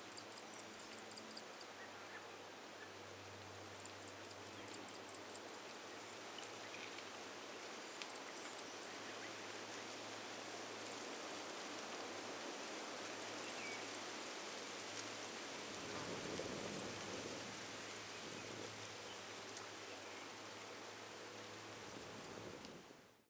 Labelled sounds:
Red Fody (Foudia madagascariensis)
- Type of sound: song